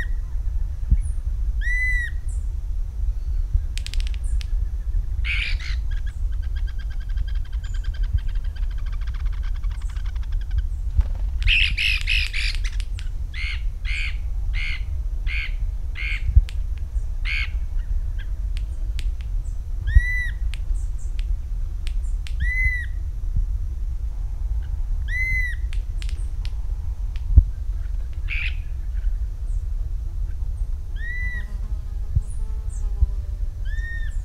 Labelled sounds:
Dusky-capped Flycatcher (Myiarchus tuberculifer)